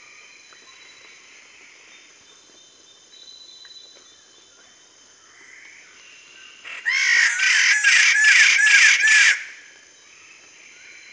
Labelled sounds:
Standardwing (Semioptera wallacii)
- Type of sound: song